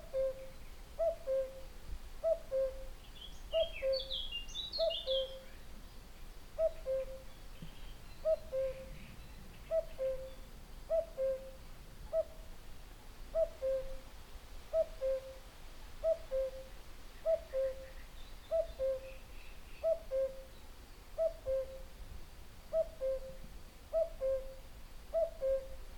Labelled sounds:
Common Cuckoo (Cuculus canorus)
- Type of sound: song